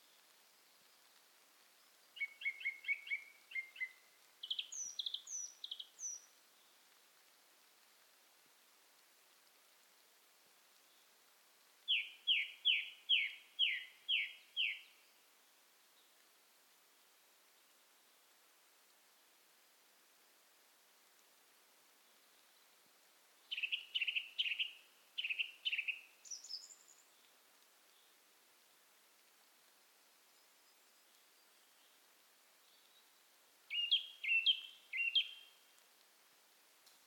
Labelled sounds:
Song Thrush (Turdus philomelos)
- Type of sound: song